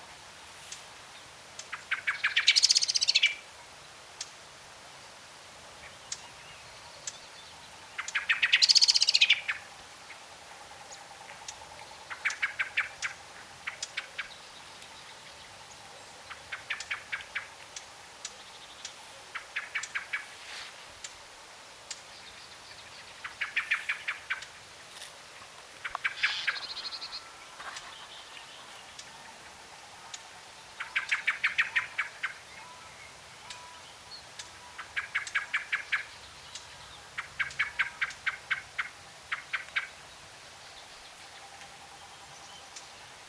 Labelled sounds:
Common Blackbird (Turdus merula)
- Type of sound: call